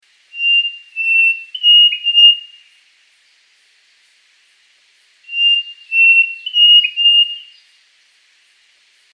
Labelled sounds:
Mountain Mouse-warbler (Origma robusta)
- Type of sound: song
- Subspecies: peninsularis
- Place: Arfak Mountains, Indonesia
- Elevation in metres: 1600
- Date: 2009-08-08